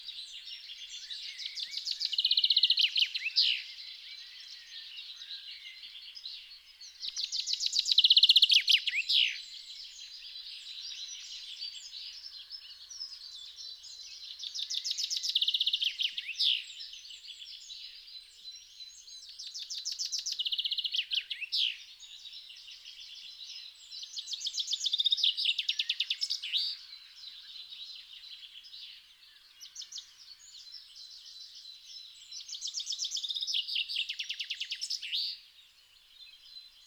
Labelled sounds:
Common Chaffinch (Fringilla coelebs)
- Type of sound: song
- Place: Coutières, Deux-Sèvres, Nouvelle-Aquitaine, France
- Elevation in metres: 190
- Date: 2018-04-10 07:30